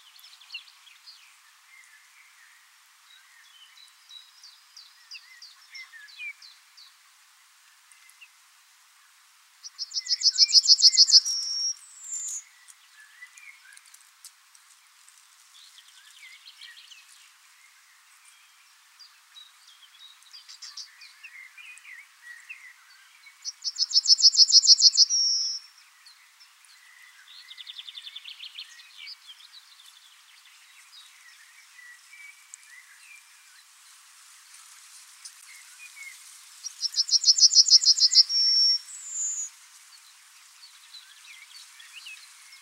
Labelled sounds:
Yellowhammer (Emberiza citrinella)
- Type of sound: song